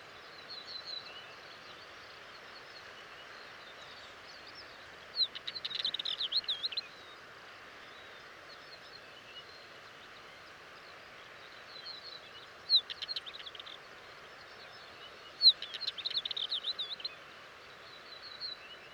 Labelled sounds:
Northern Wheatear (Oenanthe oenanthe)